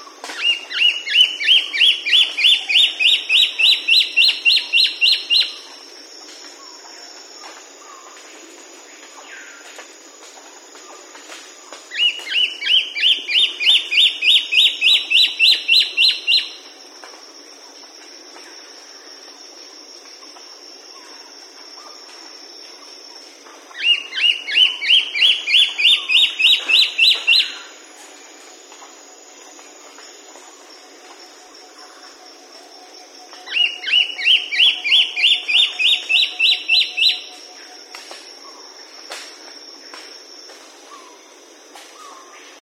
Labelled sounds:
Wing-banded Antbird (Myrmornis torquata)
- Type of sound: song